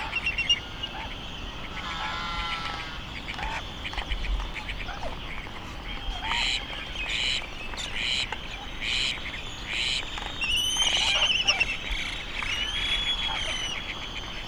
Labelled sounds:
Laysan Duck (Anas laysanensis)
- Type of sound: call